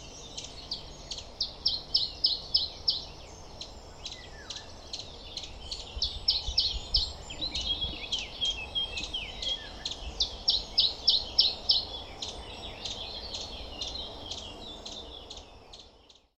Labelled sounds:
Iberian Chiffchaff (Phylloscopus ibericus)